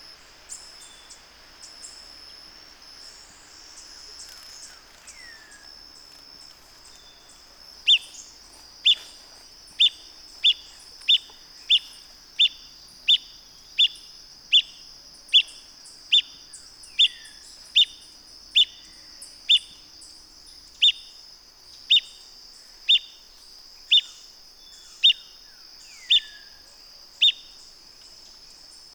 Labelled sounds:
Olive-chested Flycatcher (Myiophobus cryptoxanthus)
- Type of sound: song